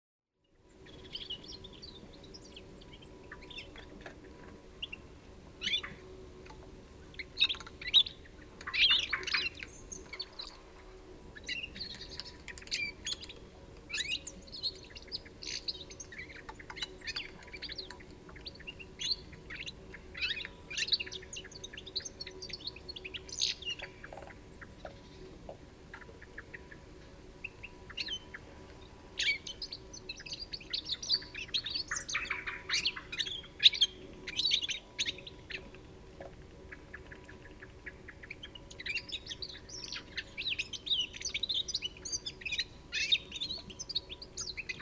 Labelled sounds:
European Goldfinch (Carduelis carduelis)
- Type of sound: song
- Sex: male
- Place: Rotlia Stange, County of Hedmark, Norway
- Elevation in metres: 150
- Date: 2013-10-15 14:30